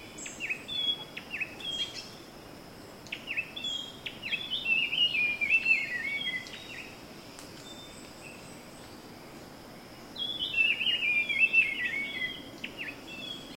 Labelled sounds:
Philippine Tailorbird (Orthotomus castaneiceps)
- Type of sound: song